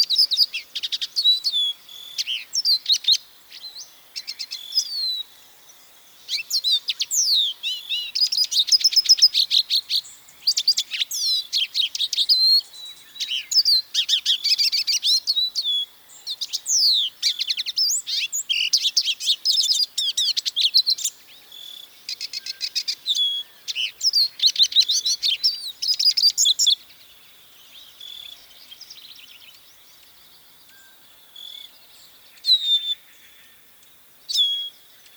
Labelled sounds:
Lesser Goldfinch (Spinus psaltria)